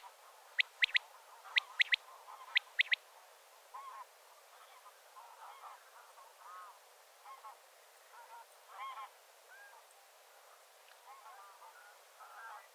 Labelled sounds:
Common Quail (Coturnix coturnix)
- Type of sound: song